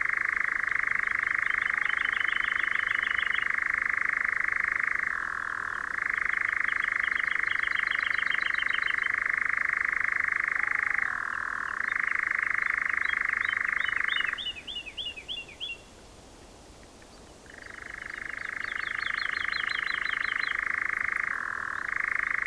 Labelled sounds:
European Nightjar (Caprimulgus europaeus)
- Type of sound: song